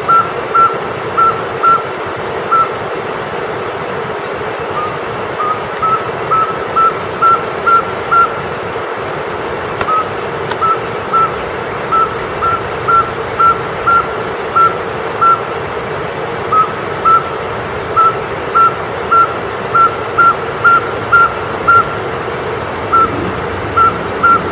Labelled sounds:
Northern Saw-whet Owl (Aegolius acadicus)
- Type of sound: song